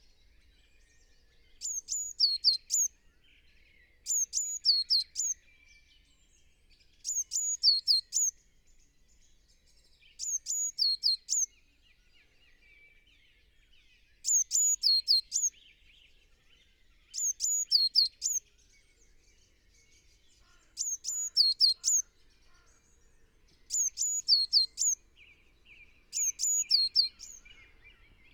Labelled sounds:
Eurasian Blue Tit (Cyanistes caeruleus)